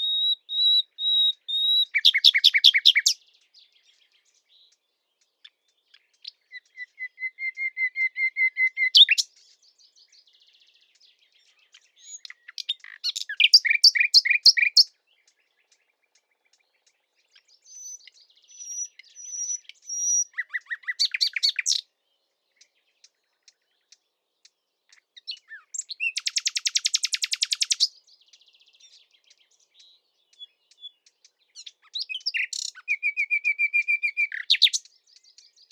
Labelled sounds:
Common Nightingale (Luscinia megarhynchos)
- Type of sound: song